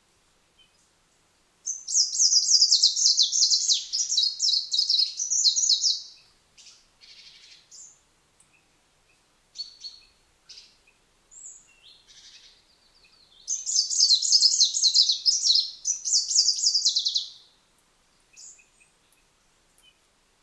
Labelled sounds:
Greenish Warbler (Phylloscopus trochiloides)
- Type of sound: song